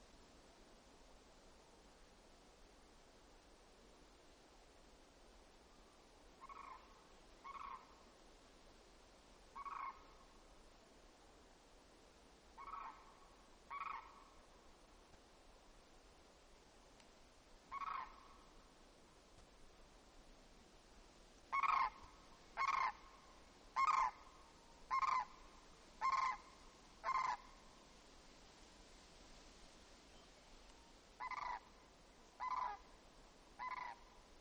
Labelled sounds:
Sandhill Crane (Antigone canadensis)
- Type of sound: call